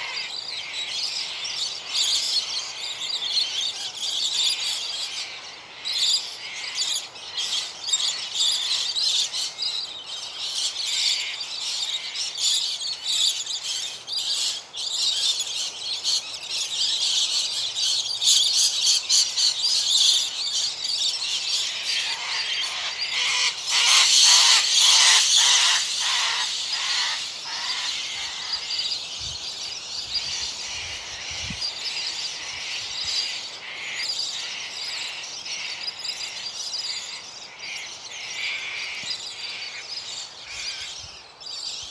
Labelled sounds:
Red-collared Lorikeet (Trichoglossus rubritorquis)
- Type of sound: call